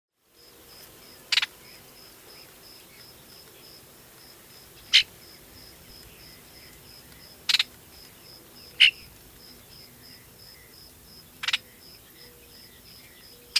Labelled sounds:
Hooded Oriole (Icterus cucullatus)
- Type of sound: call
- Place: Proctor Valley Rd, San Diego County, California, United States
- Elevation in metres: 170
- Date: 2020-06-30 05:31